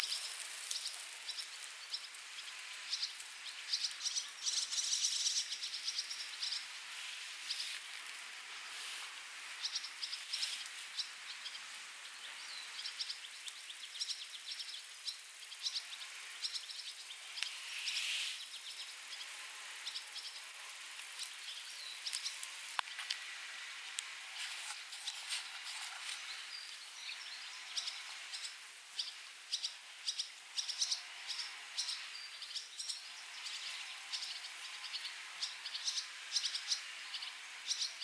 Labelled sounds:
Barn Swallow (Hirundo rustica)
- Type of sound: begging call, call
- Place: Verkių seniūnija (near Vilnius), Vilniaus miesto savivaldybė, Vilnius County, Lithuania
- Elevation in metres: 110
- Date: 2014-07-05 14:26